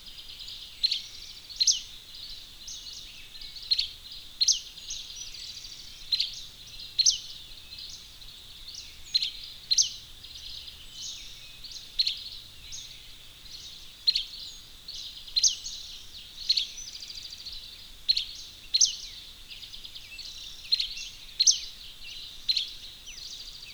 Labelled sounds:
Buff-breasted Flycatcher (Empidonax fulvifrons)
- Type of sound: dawn song